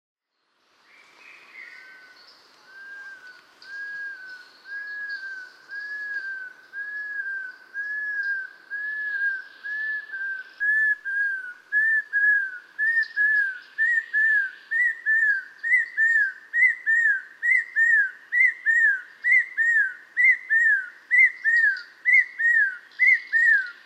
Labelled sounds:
Barred Long-tailed Cuckoo (Cercococcyx montanus)
- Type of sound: song
- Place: Magamba forest reserve, Tanga, Tanzania
- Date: 2019-11-03 08:00
- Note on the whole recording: Long call and song